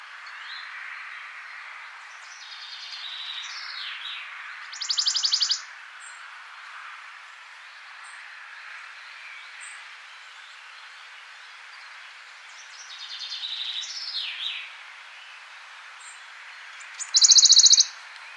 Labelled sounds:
Western Bonelli's Warbler (Phylloscopus bonelli)
- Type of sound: song
- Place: Bavaria (near Bayrischzell), Oberbayern, Bayern, Germany
- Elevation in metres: 850
- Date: 2019-05-27 07:30